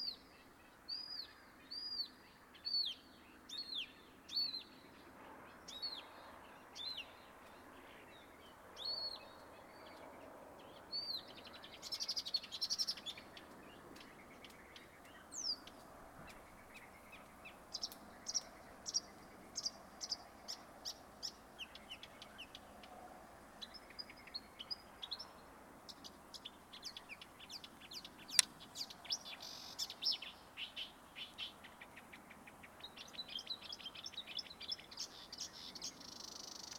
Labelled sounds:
Marsh Warbler (Acrocephalus palustris)
- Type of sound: song